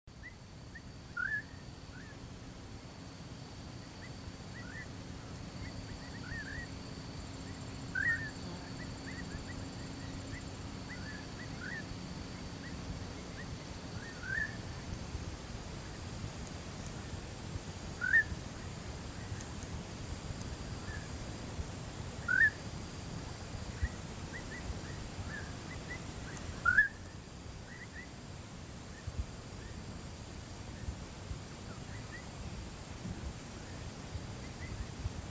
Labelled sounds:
Least Nighthawk (Chordeiles pusillus)
- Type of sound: Single notes and purring churrs
- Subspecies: esmeraldae
- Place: San Carlos del Rio Negro, Amazonas, Venezuela
- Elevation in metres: 119
- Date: 1985-09-12
- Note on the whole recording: Single notes by coursing birds in flock of 6 or more; purring churrs made as one bird puffs out its white throat and dives at another